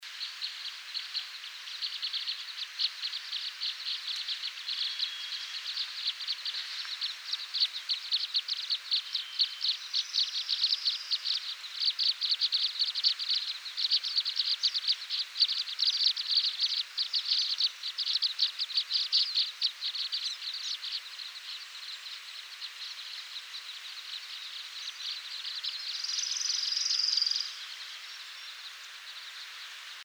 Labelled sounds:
Red Crossbill (Loxia curvirostra)
- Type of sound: call
- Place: Fish Creek, near Hyder, Alaska, United States
- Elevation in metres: 40
- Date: 2014-06-24 09:45
- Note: flock of about a dozen in flight; Type 3